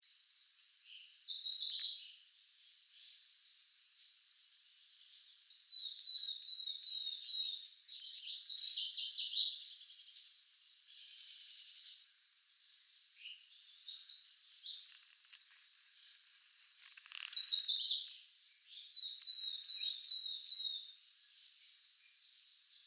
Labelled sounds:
American Yellow Warbler (Setophaga aestiva)
- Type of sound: song
- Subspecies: sonorana
- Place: San Bernardino National Wildlife Refuge, Cochise County, Arizona, United States
- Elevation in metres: 1100
- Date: 2022-06-23 09:37